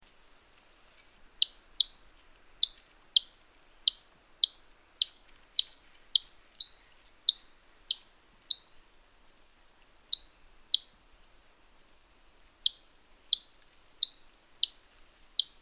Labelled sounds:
White-throated Treerunner (Pygarrhichas albogularis)
- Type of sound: call
- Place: Reserva Nacional Altos de Lircay, VII Region., Chile
- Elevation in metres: 1400
- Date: 2011-11-10 08:30
- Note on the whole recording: natural vocalization; calls from one of a pair